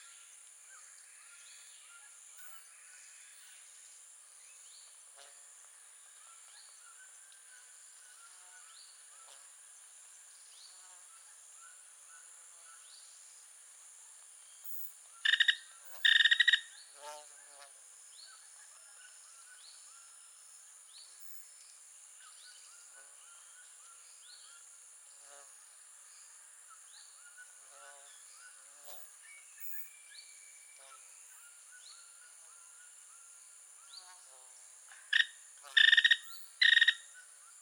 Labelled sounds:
Flammulated Bamboo Tyrant (Hemitriccus flammulatus)
- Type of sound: call